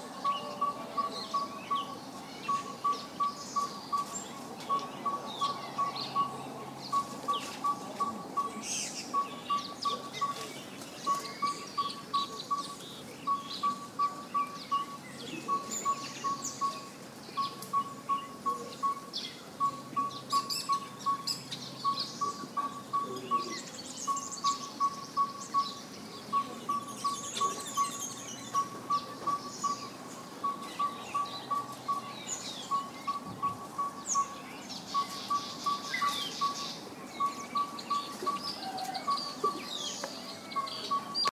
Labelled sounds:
Yellow-rumped Tinkerbird (Pogoniulus bilineatus)